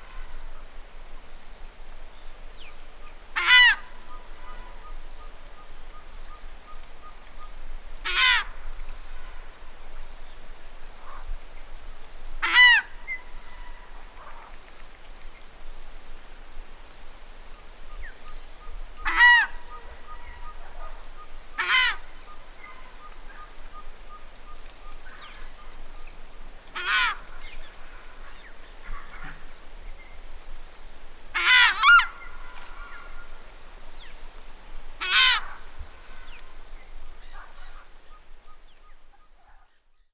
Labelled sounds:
Southern Screamer (Chauna torquata)
- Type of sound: song